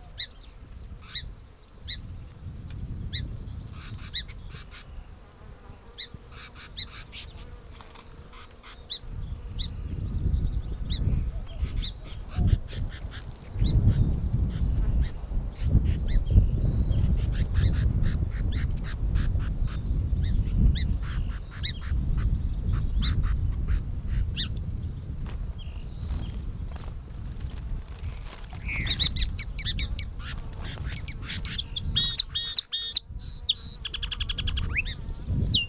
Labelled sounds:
Song Sparrow (Melospiza melodia)